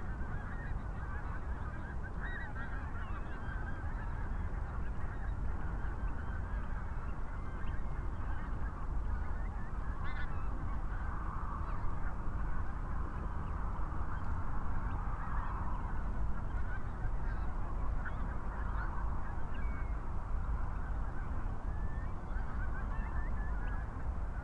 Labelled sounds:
Pink-footed Goose (Anser brachyrhynchus)